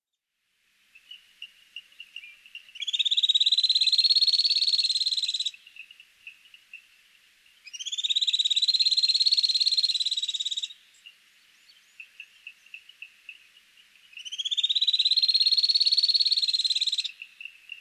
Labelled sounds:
Eye-ringed Thistletail (Asthenes palpebralis)
- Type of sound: song
- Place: Carrizales bridge area, Junín, Peru
- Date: 2008-08-07 12:00
- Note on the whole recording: ID certainty 100%. (Archiv. tape 538 side A track 163 seq. A)